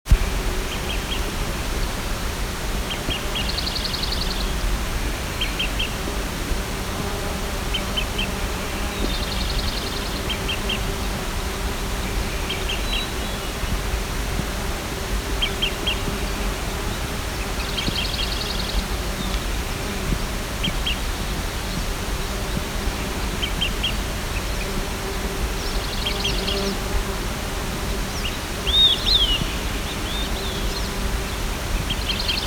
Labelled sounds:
Olive-sided Flycatcher (Contopus cooperi)
- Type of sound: call, song
- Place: Hazelton, Kitimat-Stikine, British Columbia, Canada
- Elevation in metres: 900
- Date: 2022-07-30 12:25
- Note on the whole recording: Audio was not modified. Sound ID: Olive-sided Flycatcher-0sec; Hermit Thrush-12sec; Pine Siskin-32sec; Mountain Chickadee-37sec; Black-capped Chickadee-1:26; Yellow-rumped Warbler-2:03; Habitat: subalpine; Engleman Spruce-Subalpine Fir Forest ecosystem surrounding a clearcut. Behavior-the flycatcher remained inside the crown of a tall aspen tree inside a clearcut while a young Red-tailed Hawk hunted it. The hawk soon gave up its predatory plan. Nonetheless, I observed Olive-sided Flycatcher at every clearcut along this logging road